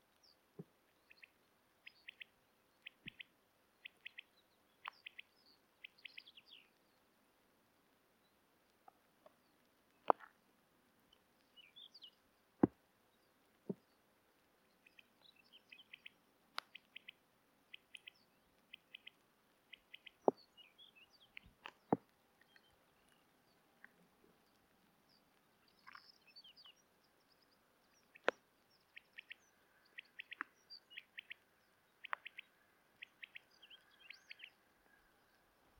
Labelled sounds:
Common Quail (Coturnix coturnix)
- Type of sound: song
- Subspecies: coturnix
- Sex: male
- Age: adult
- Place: Dithmarschen (near Norderheistedt), Schleswig-Holstein, Germany
- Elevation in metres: 0
- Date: 2019-06-06 15:30
- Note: Two birds seen exceptionally well for a prolonged period. Unfortunately it began raining during the recording